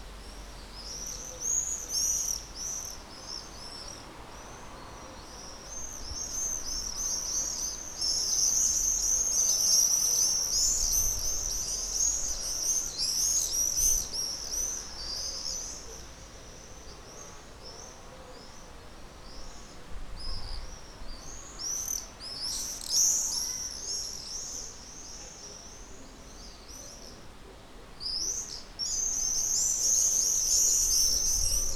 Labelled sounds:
Common Swift (Apus apus)
- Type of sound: flight call